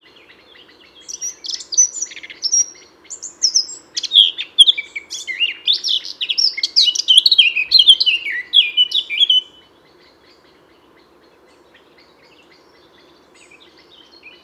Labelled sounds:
Eurasian Blackcap (Sylvia atricapilla)
- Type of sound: song
- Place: St. Ives, NV Cambridge, Cambridgeshire, United Kingdom
- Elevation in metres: 10
- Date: 2013-07-11 06:52